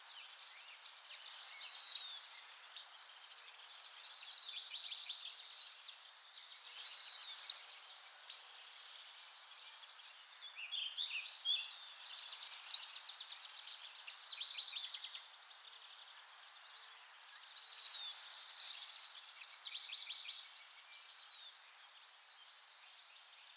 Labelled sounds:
American Redstart (Setophaga ruticilla)
- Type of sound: song
- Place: Billings, Yellowstone County, Montana, United States
- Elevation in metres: 950
- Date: 2015-06-13 07:48